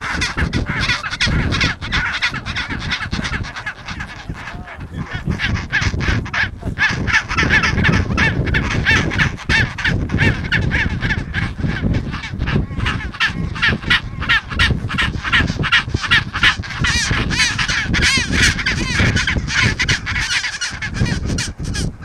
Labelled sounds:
Chinstrap Penguin (Pygoscelis antarcticus)
- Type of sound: call
- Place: Half Moon Island, Antarctica
- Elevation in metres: 0
- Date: 2013-11-19 21:00
- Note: Colony of Chinstrap Penguins at 9 PM. Activities observed included courtship display, stone stealing, squabbling, returning from sea, resting. Minor wind noise filtering